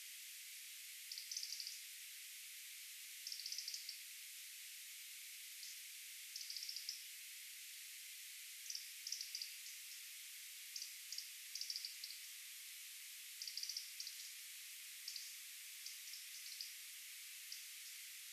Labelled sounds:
European Robin (Erithacus rubecula)
- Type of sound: call